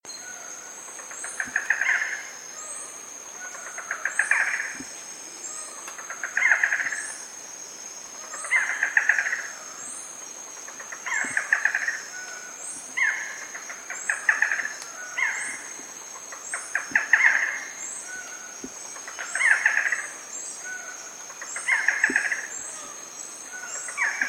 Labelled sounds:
Barred Forest Falcon (Micrastur ruficollis)
- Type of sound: song
- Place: Kourou, piste de la Montagne Plomb, French Guiana
- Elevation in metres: 10
- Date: 2018-10-14 06:00
- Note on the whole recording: Duo at dawn. With Gilvicollis